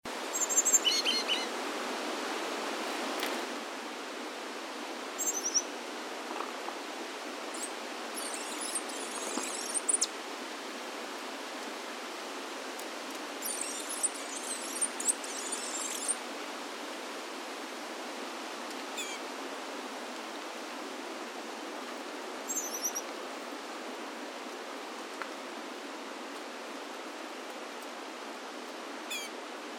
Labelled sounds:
Orange-bellied Euphonia (Euphonia xanthogaster)
- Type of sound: call, song
- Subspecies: exsul
- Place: Rancho Grande, Parque Nacional Henri Pittier, Aragua, Venezuela
- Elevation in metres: 1200
- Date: 2008-01-29 11:25
- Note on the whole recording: Natural song from an adult male only about 1.5m off ground in humid, dense understory. Appeared to be feeding on fruits of small palm. Was only about 2m off mic; note shape of song phrases is pretty amazing!